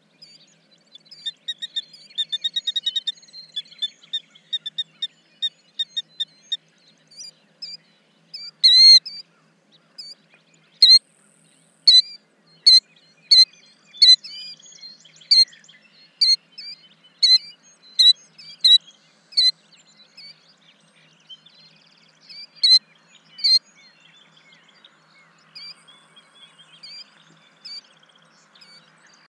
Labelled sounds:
Killdeer (Charadrius vociferus)
- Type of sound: call